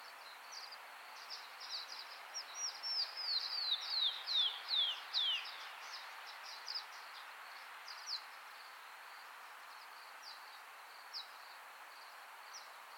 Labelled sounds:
Canyon Wren (Catherpes mexicanus)
- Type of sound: song
- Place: Willowbrook, Okanagan-Similkameen, British Columbia, Canada
- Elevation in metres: 380
- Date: 2022-07-18 06:00